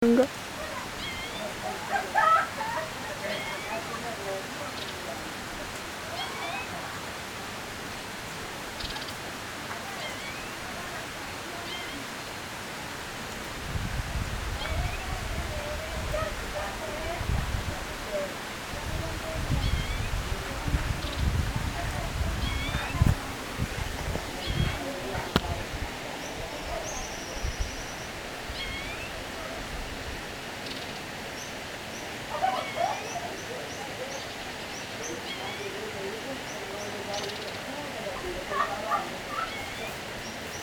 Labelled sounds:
Orange-crowned Oriole (Icterus auricapillus)
- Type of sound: call
- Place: Sabanalarga, Antioquia, Colombia
- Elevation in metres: 1000
- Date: 2018-03-03 14:30
- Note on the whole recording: Como se puede escuchar en la grabación, muy cerca de la población humana en la entrada del pueblo. Se encontraba emitiendo este sonido mientras saltaba a lado y lado de un Herpetotheres cachinnans, haciendo un sonido bastante similar al de un gato